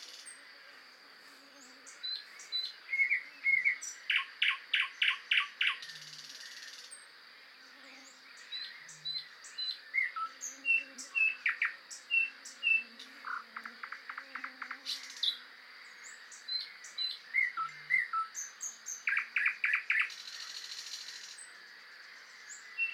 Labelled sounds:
Thrush Nightingale (Luscinia luscinia)
- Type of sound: song